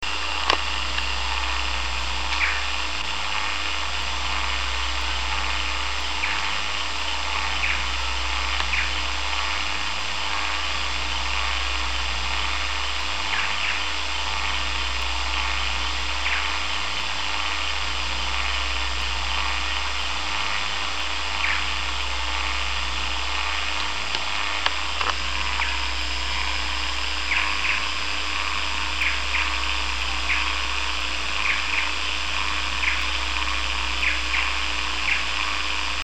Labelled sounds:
Blue-backed Manakin (Chiroxiphia pareola)
- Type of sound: song
- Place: Parque Dois Irmãos, Recife, Pernambuco, Brazil
- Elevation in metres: 0
- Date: 2004-07-04 10:00